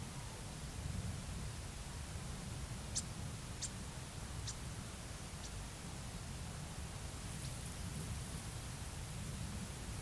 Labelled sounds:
Common Starling (Sturnus vulgaris)
- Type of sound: call, flight call, nocturnal flight call
- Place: Filey, North Yorkshire, United Kingdom
- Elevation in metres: 50
- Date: 2021-06-14 23:17